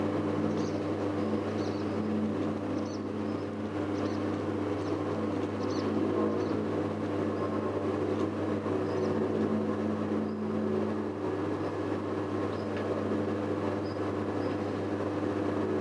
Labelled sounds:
Barn Swallow (Hirundo rustica)
- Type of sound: flight call
- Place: Plaça Vila VNG - Catalunya, Spain
- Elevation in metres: 20
- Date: 2021-09-19 07:08